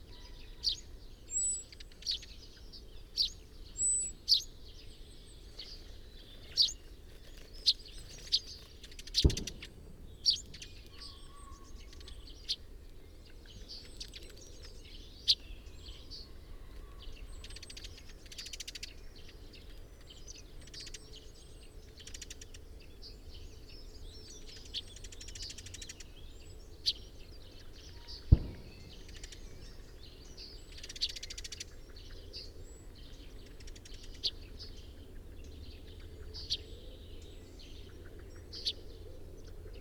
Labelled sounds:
Eurasian Tree Sparrow (Passer montanus)
- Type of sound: call
- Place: Ryedale District (near West Lutton), North Yorkshire, England, United Kingdom
- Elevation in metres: 100
- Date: 2018-04-22 06:05